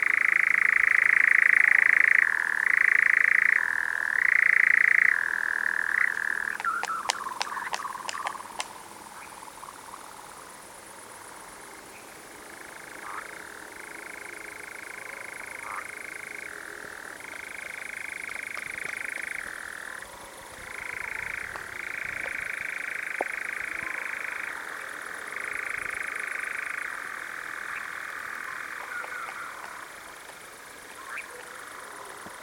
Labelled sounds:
European Nightjar (Caprimulgus europaeus)
- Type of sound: song